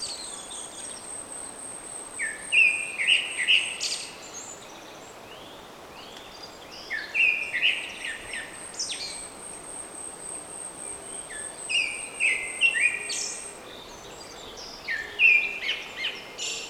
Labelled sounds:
Grey-backed Thrush (Turdus hortulorum)
- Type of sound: song